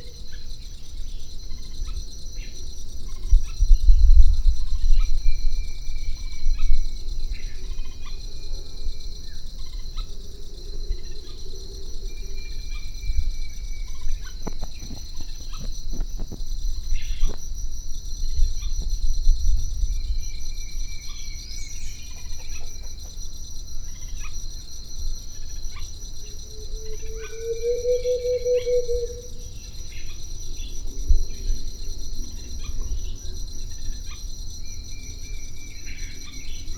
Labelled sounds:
Variegated Antpitta (Grallaria varia)
- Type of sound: song